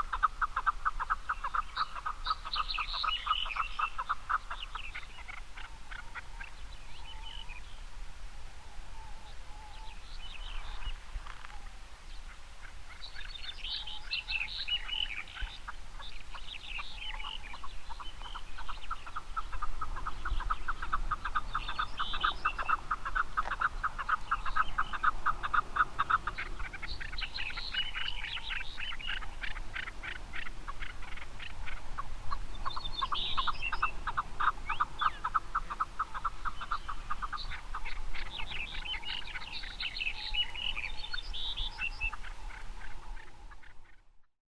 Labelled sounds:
Chukar Partridge (Alectoris chukar)
- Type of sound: song